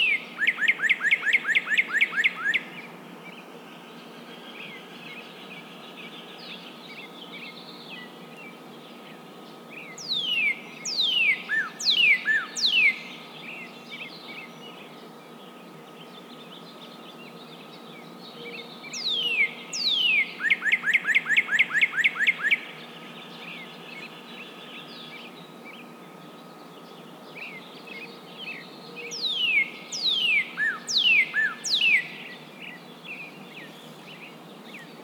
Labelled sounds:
Northern Cardinal (Cardinalis cardinalis)
- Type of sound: song